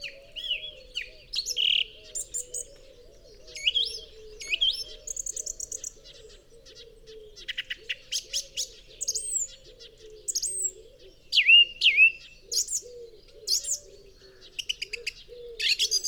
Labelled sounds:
Song Thrush (Turdus philomelos)
- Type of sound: song
- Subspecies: clarkei
- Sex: male
- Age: adult
- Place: Ryedale District (near Helperthorpe), North Yorkshire, England, United Kingdom
- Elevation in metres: 80
- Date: 2021-02-21 07:10